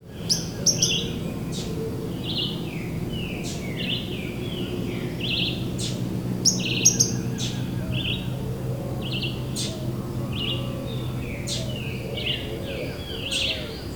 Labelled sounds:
Yellow-lored Tody-Flycatcher (Todirostrum poliocephalum)
- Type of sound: call, song
- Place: Serra dos Cocais, Valinhos, São Paulo, Brazil
- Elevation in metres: 800
- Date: 2020-09-30 06:00